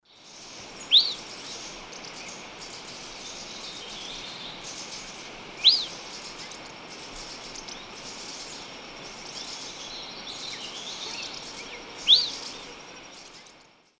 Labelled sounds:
Sierran Elaenia (Elaenia pallatangae)
- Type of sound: call
- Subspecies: pallatangae
- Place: Imbabura: Hda La Florida, Ecuador
- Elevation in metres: 2000